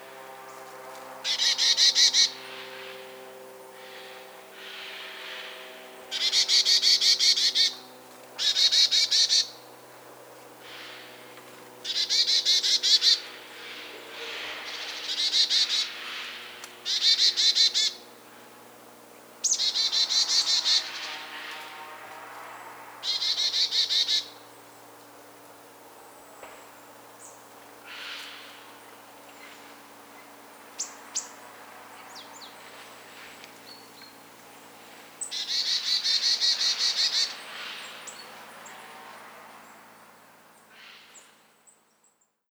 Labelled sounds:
Marsh Tit (Poecile palustris)
- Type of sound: alarm call